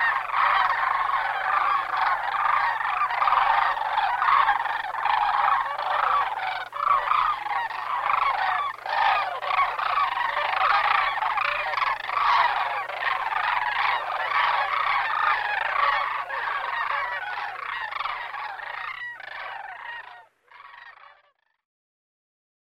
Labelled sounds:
Sandhill Crane (Antigone canadensis)